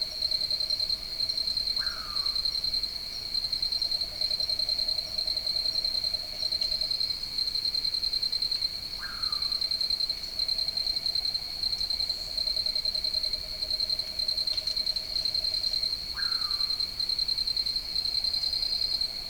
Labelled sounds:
Ocellated Poorwill (Nyctiphrynus ocellatus)
- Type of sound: song